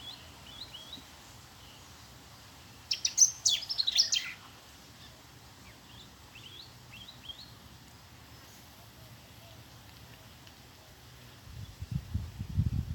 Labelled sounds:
Lemon-bellied Flyrobin (Microeca flavigaster)
- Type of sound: song
- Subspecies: flavigaster
- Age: adult
- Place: Moth Block (Casuarina Coastal Reserve Land Care Group) (near Tiwi), Darwin Municipality, Northern Territory, Australia
- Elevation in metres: 10
- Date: 2021-09-09 08:48